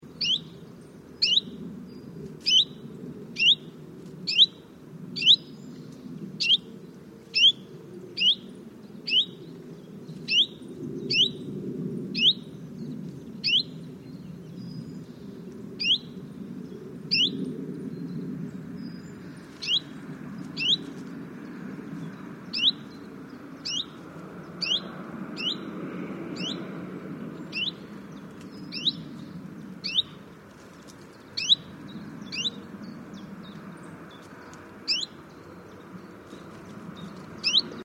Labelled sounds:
Common Chiffchaff (Phylloscopus collybita)
- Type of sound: call
- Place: Igualada, Anoia, Catalunya, Spain
- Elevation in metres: 320
- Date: 2017-03-03 13:01